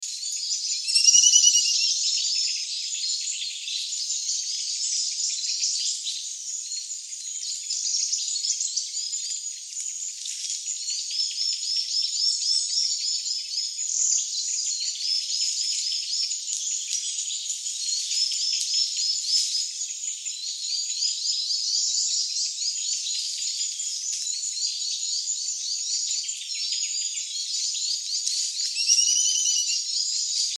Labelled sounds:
Schlegel's Asity (Philepitta schlegeli)
- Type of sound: song
- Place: Ampijoroa Station, Ankarafonsika NP, Mahajanga Prov., Madagascar
- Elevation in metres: 120
- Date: 2010-11-21 9:15